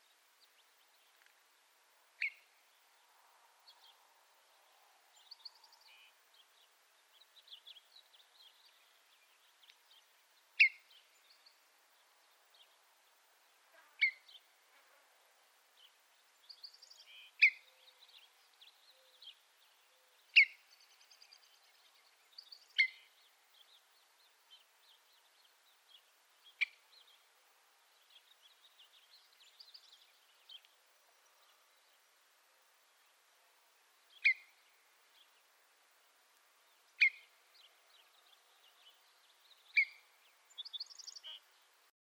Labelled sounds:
Bullock's Oriole (Icterus bullockii)
- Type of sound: call